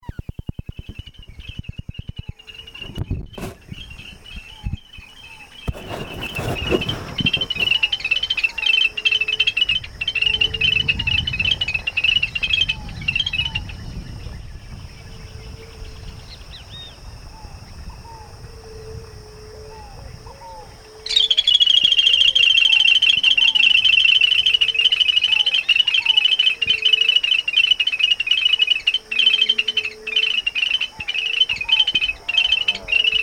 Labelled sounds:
Rufous-sided Crake (Laterallus melanophaius)
- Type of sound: song
- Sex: male
- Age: adult
- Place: Firminópolis, Goiás, Brazil
- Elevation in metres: 600
- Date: 2020-01-05 08:30
- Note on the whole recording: Área fechada com vegetação aquática de papirus e taboas. Nascente do Corrego Pai Filipe - Pos chuva - Individuos respondedno ao play back da saracura-do-capim